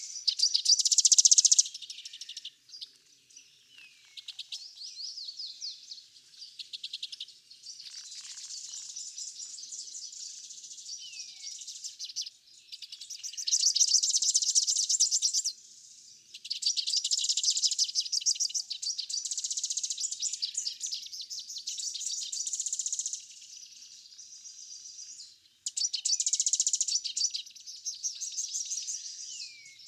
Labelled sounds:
Rufous-capped Warbler (Basileuterus rufifrons)
- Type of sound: song
- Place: Santa Cecilia Jalieza, Santo Tomás Jalieza, Oaxaca, Mexico
- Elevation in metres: 1700
- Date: 2021-06-19 09:30